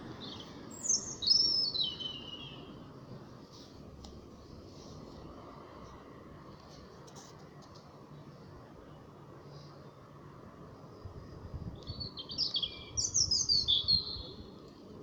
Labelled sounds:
European Robin (Erithacus rubecula)